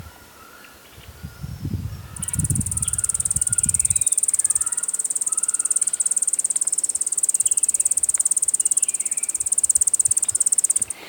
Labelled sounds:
Gilded Sapphire (Hylocharis chrysura)
- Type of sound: song
- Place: Filadelfia, Boquerón, Paraguay
- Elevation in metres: 150
- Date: 2014-09-20 07:30